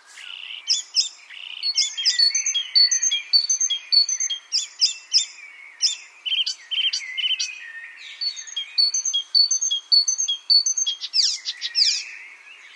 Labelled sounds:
Icterine Warbler (Hippolais icterina)
- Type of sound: song